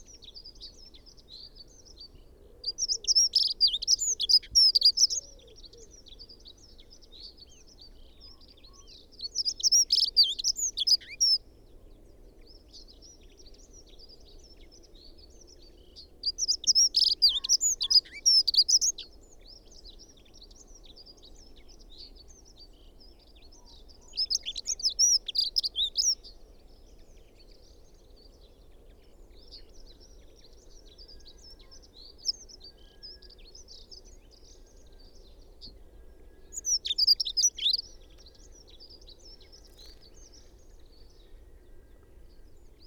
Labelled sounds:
Dunnock (Prunella modularis)
- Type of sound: song
- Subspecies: occidentalis
- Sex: male
- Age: adult
- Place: Ryedale District, (near Helperthorpe), North Yorkshire, England, United Kingdom
- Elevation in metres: 80
- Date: 2021-04-23 07:01